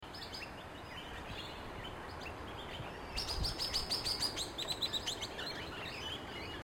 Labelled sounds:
Swift Parrot (Lathamus discolor)
- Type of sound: call
- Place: Gilpin Park, Brunswick, Victoria, Australia
- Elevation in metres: 50
- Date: 2014-08-16 10:30
- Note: A small flock of birds feeding in a tree and flying